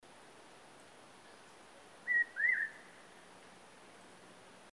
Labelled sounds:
Large Hawk-Cuckoo (Hierococcyx sparverioides)
- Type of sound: song
- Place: Floral Breeze hotel, Kanpetlet, Myanmar
- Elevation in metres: 1850
- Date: 2020-03-06 06:00
- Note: Unattended recorder on hotel balcony